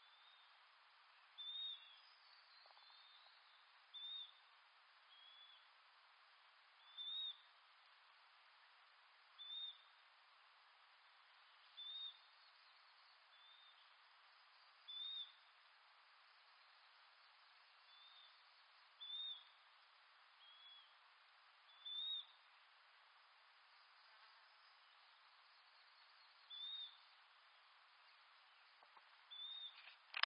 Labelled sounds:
Western Wood Pewee (Contopus sordidulus)